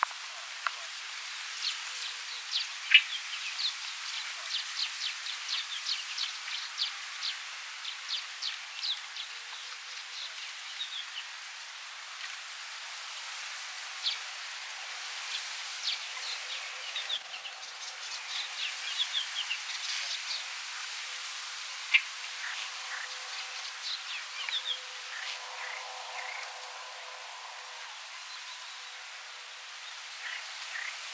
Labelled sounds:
Clamorous Reed Warbler (Acrocephalus stentoreus)
- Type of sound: call
- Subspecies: levantinus
- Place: Feifa, Aghwar Janoobiyah District, Karak Governorate, Jordan
- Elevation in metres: -380
- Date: 2022-04-21 11:30
- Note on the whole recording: Harsh calls from single individual in wetlands of Fifa Nature Reserve